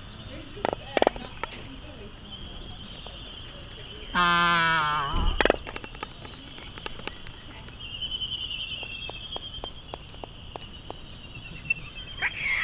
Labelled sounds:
Laysan Albatross (Phoebastria immutabilis)